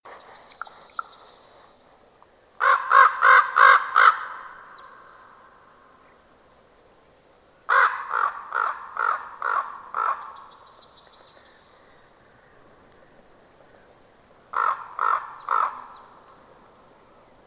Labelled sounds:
Northern Raven (Corvus corax)
- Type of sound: alarm call, flight call
- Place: Kålsö NR, Mörkö, Stockholms län, Sweden
- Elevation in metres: 0
- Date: 2016-03-24 12:00
- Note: Unusual "kli-klunk" twice initially, then regular calls